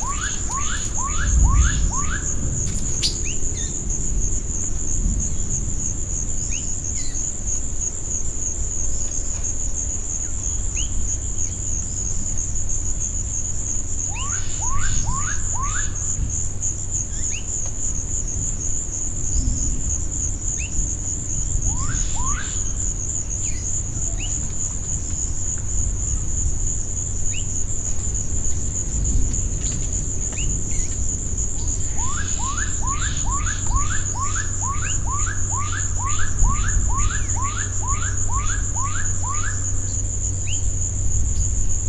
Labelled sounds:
Black-capped Donacobius (Donacobius atricapilla)